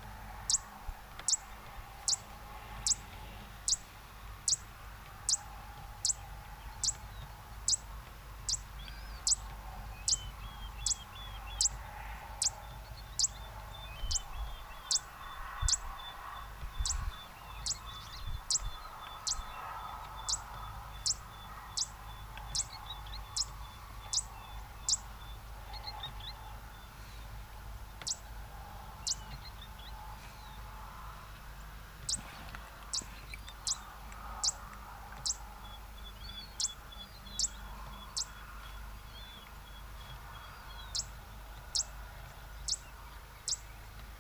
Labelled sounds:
Zitting Cisticola (Cisticola juncidis)